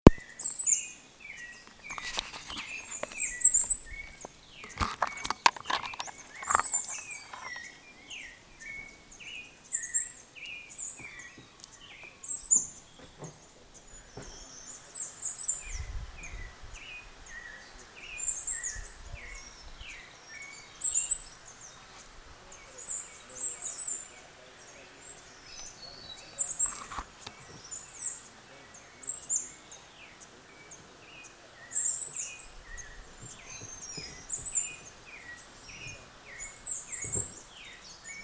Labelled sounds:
Wrenthrush (Zeledonia coronata)
- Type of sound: song
- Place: Cerro De La Muerta Km 76, Costa Rica
- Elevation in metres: 2650
- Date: 2019-03-09 13:30